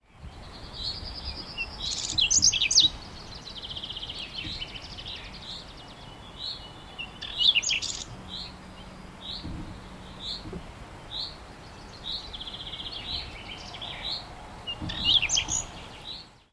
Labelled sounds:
Whinchat (Saxicola rubetra)
- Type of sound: song
- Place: Berlin, Berlin, Germany
- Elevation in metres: 70
- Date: 2013-05-01 00:00